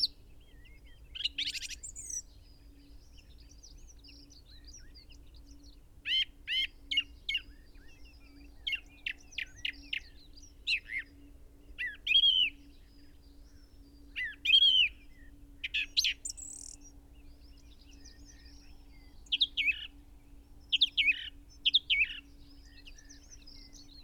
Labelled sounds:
Song Thrush (Turdus philomelos)
- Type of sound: song